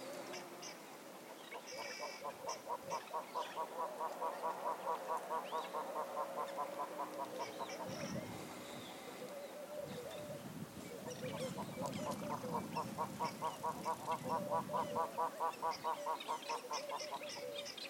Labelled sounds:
Von der Decken's Hornbill (Tockus deckeni)
- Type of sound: call